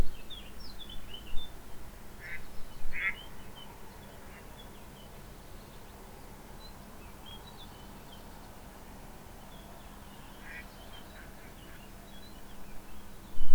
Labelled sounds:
Mallard (Anas platyrhynchos)
- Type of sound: flight call
- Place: Cuenca Alta del Manzanares (near Soto del Real), Madrid, Comunidad de Madrid, Spain
- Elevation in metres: 950
- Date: 2020-06-30 06:00
- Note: Grabación realizada durante la noche (NocMig) No se alteró el audio de forma significativa